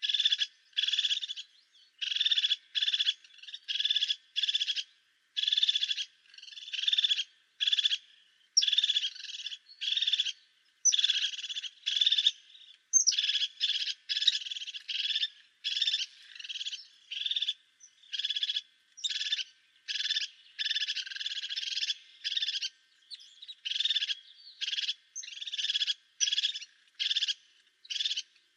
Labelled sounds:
European Crested Tit (Lophophanes cristatus)